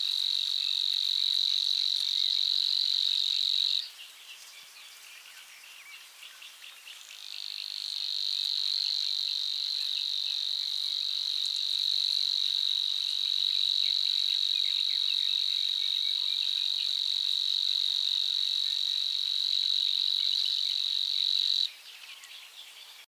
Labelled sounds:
Savi's Warbler (Locustella luscinioides)
- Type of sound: song